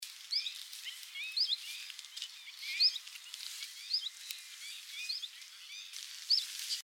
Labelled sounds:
Common Chiffchaff (Phylloscopus collybita)
- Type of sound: call
- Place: International Birding and Research Centre Eilat (IBRCE), Israel
- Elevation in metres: 10
- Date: 2023-01-10 09:00